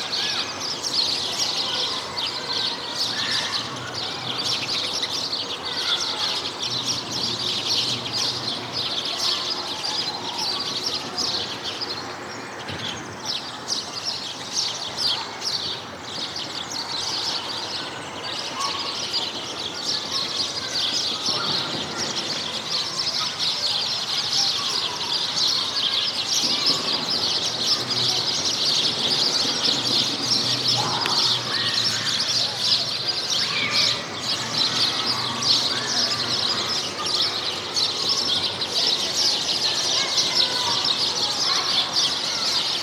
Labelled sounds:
House Sparrow (Passer domesticus)